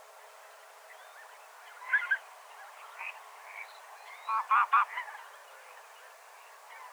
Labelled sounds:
Greater White-fronted Goose (Anser albifrons)
- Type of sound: call
- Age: adult
- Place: Arrondissement Diksmuide (near Diksmuide), West Flanders, Flanders, Belgium
- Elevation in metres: 0
- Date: 2024-03-04 15:30
- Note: AUDACITY: ôté d'un rush / Filtre passe haut / COMPARATIF : cri Oie rieuse en vol et cri Oie cendrée posée